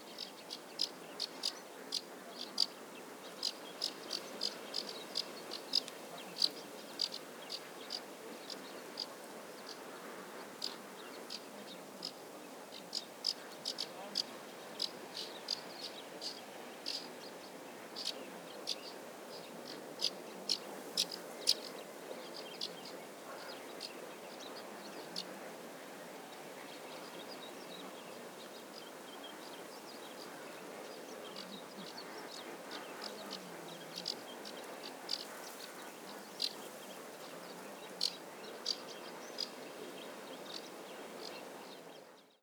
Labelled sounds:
Rock Martin (Ptyonoprogne fuligula)
- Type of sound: flight call